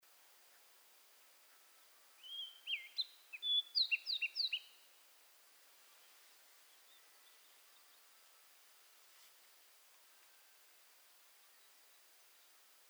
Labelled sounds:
Thick-billed Fox Sparrow (Passerella megarhyncha)
- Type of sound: song
- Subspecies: stephensi
- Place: La Corona Arriba, Sierra San Pedro Martir, Baja California, Mexico
- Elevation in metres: 2500
- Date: 2012-08-17 18:39
- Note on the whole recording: 3rd recording of this individual, that recording further divided, this being the 3rd part